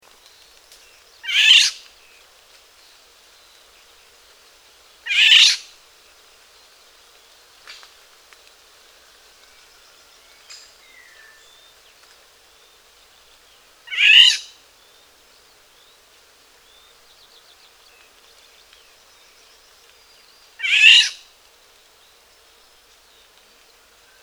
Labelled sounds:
Eurasian Golden Oriole (Oriolus oriolus)
- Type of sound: call, alarm female
- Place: Bald Mountain village (okolice wsi Łysa góra), Poland
- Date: 2012-06-14 06:37